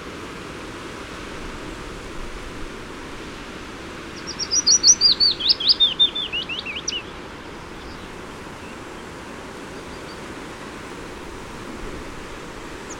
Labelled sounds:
Willow Warbler (Phylloscopus trochilus)
- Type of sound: song